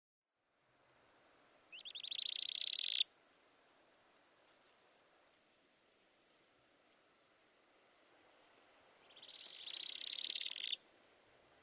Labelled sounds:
Streak-backed Canastero (Asthenes wyatti)
- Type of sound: song
- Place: Páramo de Sabana Rubia, Perija, Cesar, Colombia
- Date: 2021-11-10 06:00